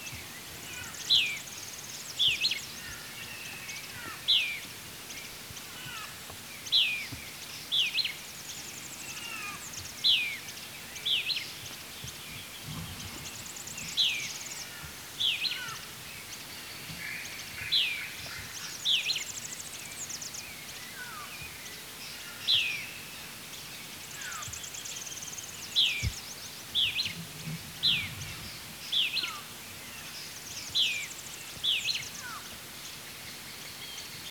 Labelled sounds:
Euler's Flycatcher (Lathrotriccus euleri)
- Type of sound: dawn song